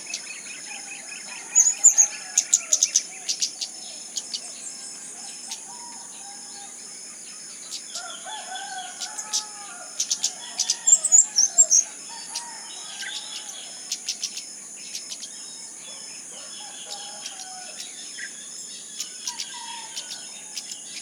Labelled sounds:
Scarlet-backed Flowerpecker (Dicaeum cruentatum)